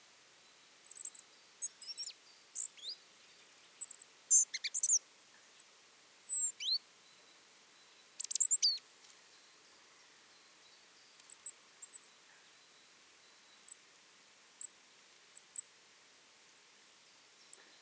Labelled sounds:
Goldcrest (Regulus regulus)